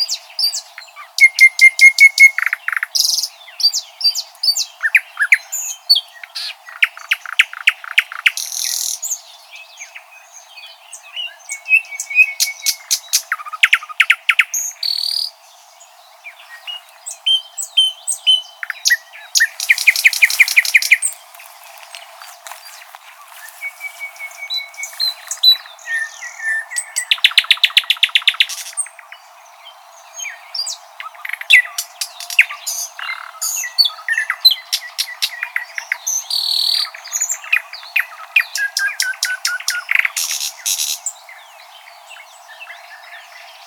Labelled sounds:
Thrush Nightingale (Luscinia luscinia)
- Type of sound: song